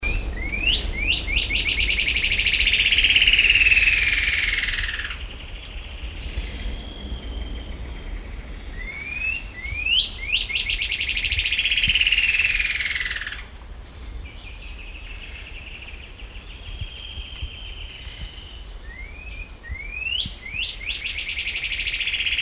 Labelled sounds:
Cinereous Antshrike (Thamnomanes caesius)
- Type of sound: song
- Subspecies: glaucus
- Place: Orellana: 'Maxus' road km 37 (27 km SSE Pompeya), Ecuador
- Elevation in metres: 250
- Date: 1994-07-18